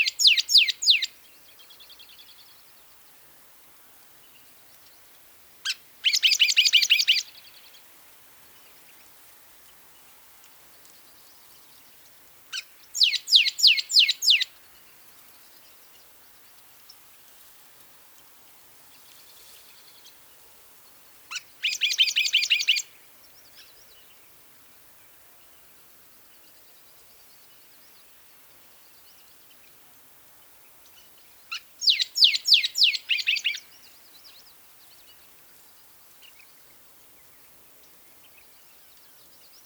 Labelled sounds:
Canyon Towhee (Melozone fusca)
- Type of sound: song